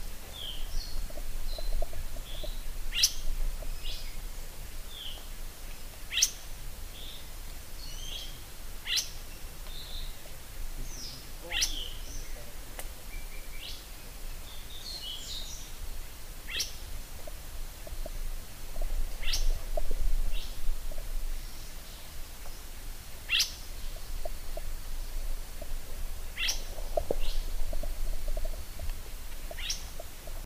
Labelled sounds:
Cachar Bulbul (Iole cacharensis)
- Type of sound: call